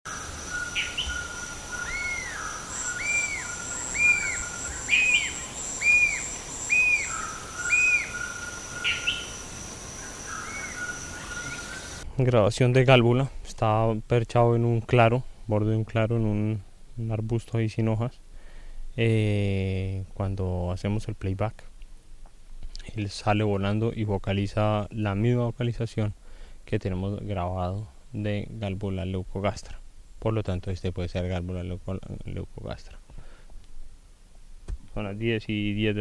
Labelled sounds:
Bronzy Jacamar (Galbula leucogastra)
- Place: PNN Chiribiquete, cunaré- Amú, Colombia
- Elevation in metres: 350
- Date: 2001-01-02